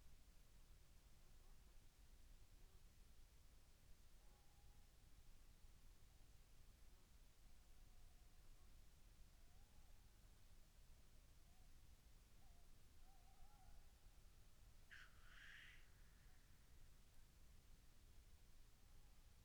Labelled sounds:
Black Grouse (Lyrurus tetrix)